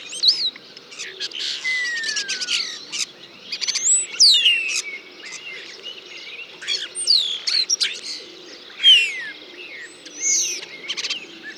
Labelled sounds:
Spotless Starling (Sturnus unicolor)
- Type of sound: song